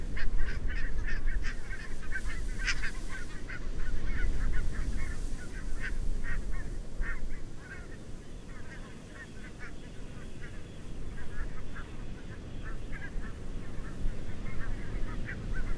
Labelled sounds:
Barnacle Goose (Branta leucopsis)
- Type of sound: call, flight call
- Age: adult
- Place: Ruthwell, Dumfries and Galloway, Scotland, United Kingdom
- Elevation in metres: 10
- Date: 2022-02-03 14:58
- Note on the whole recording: Barnacle geese call ... dpa 4060s in parabolic to MixPre3 ... not edited ... background noise ... Avenue Tower